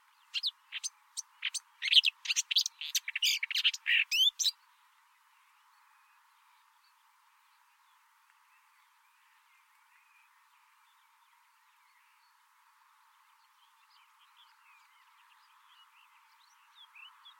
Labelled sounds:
Marsh Warbler (Acrocephalus palustris)
- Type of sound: song